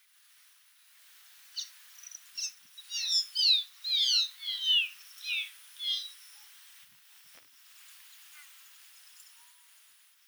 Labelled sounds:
Lesser Striped Swallow (Cecropis abyssinica)
- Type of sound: song
- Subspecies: unitatis
- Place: Jardin Botanique de Kisantu, Bas-Congo, Congo (Democratic Republic)
- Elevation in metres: 500
- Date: 2017-03-25 15:30